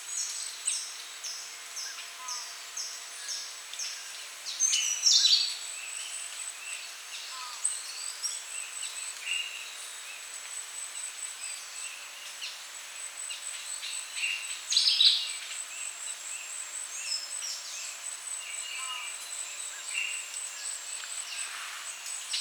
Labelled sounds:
Lesser Greenlet (Pachysylvia decurtata)
- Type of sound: song